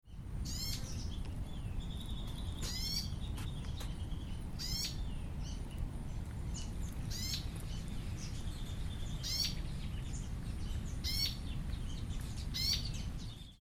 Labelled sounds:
Grey-backed Camaroptera (Camaroptera brevicaudata)
- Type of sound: call
- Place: near Bida, Niger State, Nigeria
- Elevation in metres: 400
- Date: 2007-08-12 14:30
- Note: Presumably nominate in this location